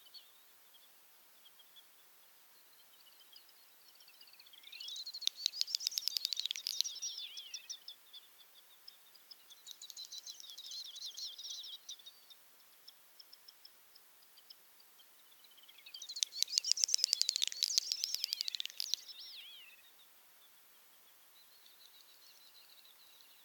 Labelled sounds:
Great Snipe (Gallinago media)
- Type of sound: song